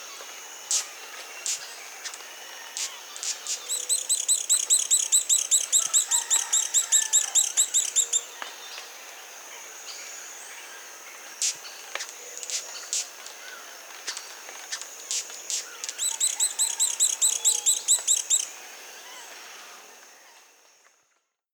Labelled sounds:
Shining-green Hummingbird (Chrysuronia goudoti)
- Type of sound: call, song
- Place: Mana Dulce, Cundinamarca, Colombia
- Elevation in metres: 380
- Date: 2020-06-15 06:00